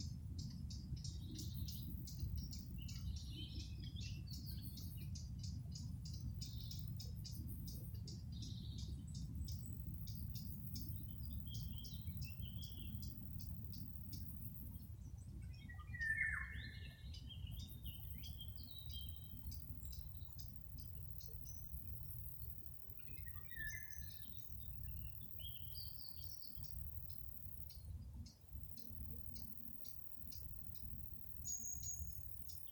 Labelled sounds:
Eurasian Golden Oriole (Oriolus oriolus)
- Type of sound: song